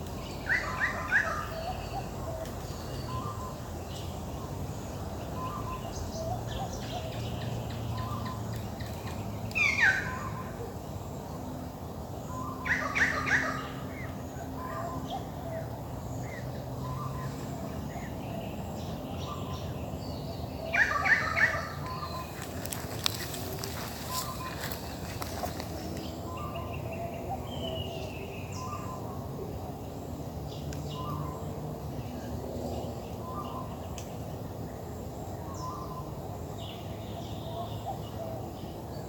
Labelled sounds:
Black Butcherbird (Melloria quoyi)
- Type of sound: call, song
- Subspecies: spaldingi
- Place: Charles Darwin University, Darwin Municipality, Northern Territory, Australia
- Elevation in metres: 10
- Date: 2021-04-18 07:34